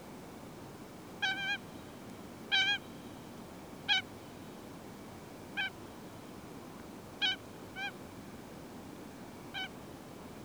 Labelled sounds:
Eurasian Coot (Fulica atra)
- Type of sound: nocturnal flight call
- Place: Site de suivi de la migration des rapaces du défilé de l'Écluse (near Chevrier), Haute-Savoie, Auvergne-Rhône-Alpes, France
- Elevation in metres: 420
- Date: 2023-08-28 02:36